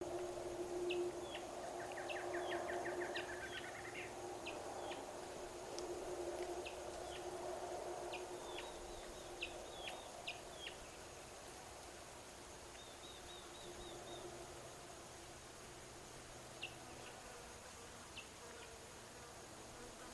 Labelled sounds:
Rusty-backed Antwren (Formicivora rufa)
- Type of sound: call
- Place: Rosário Oeste, Mato Grosso, Brazil
- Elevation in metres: 200
- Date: 2013-08-01 09:00